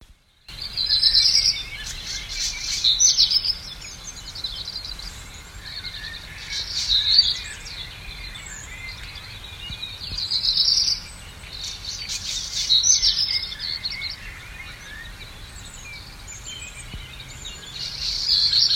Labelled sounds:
Black Redstart (Phoenicurus ochruros)
- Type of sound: song
- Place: ALFERSTEG Brücke (near Sankt Vith), Liège, Wallonie, Belgium
- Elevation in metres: 400
- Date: 2020-06-14 04:30